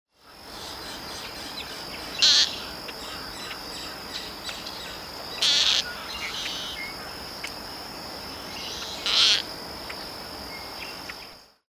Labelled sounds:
Snail Kite (Rostrhamus sociabilis)
- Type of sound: flight call
- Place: Lakefront Park, Saint Cloud, Osceola County, Florida, United States
- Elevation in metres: 20
- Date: 2017-02-28 08:02
- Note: pair interacting in flight